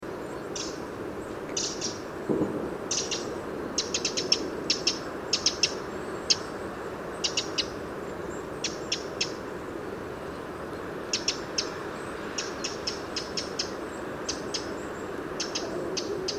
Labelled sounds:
Eurasian Wren (Troglodytes troglodytes)
- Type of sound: alarm call
- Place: Pilat Natural Regional Park (near Pélussin), Loire, Auvergne-Rhône-Alpes, France
- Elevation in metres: 1100
- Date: 2018-10-21 08:30